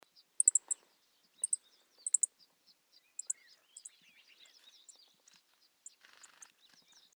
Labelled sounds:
Meadow Bunting (Emberiza cioides)
- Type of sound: call
- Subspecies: cioides
- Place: Erdenesant, Mongolia
- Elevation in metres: 1430
- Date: 2013-05-23 06:48